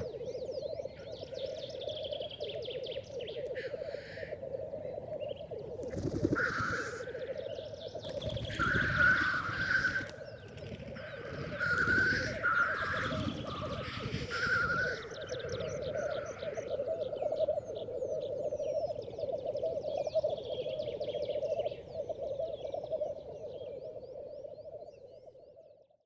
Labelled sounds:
Black Grouse (Lyrurus tetrix)
- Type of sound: ‘rookooing’ and hissing plus wing flapping